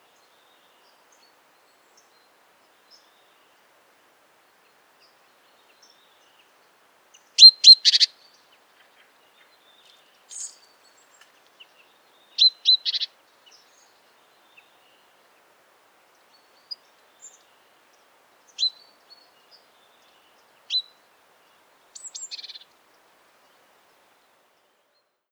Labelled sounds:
Great Tit (Parus major)